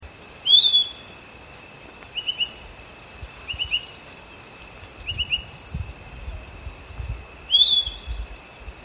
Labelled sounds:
Piratic Flycatcher (Legatus leucophaius)
- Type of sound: call
- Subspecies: variegatus
- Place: Catemaco, Veracruz, Mexico
- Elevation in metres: 420
- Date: 2017-04-13 18:10